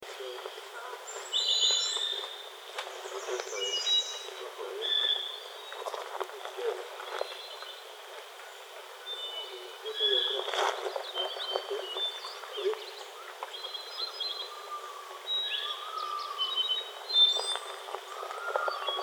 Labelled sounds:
Blue-fronted Parrotlet (Touit dilectissimus)
- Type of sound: flight call
- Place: Distrito Metropolitano de Quito, Pichincha, Ecuador
- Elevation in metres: 1900
- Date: 2014-07-08 10:30